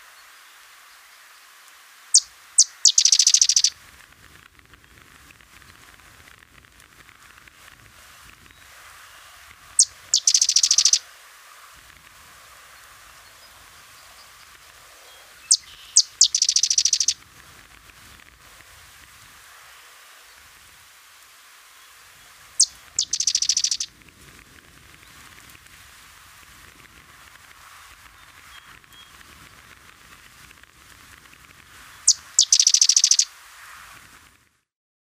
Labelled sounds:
Sedge Wren (Cistothorus stellaris)
- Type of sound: song